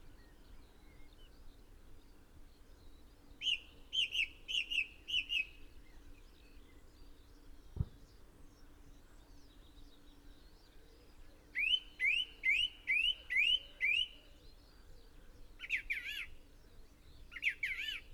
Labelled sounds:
Song Thrush (Turdus philomelos)
- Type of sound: song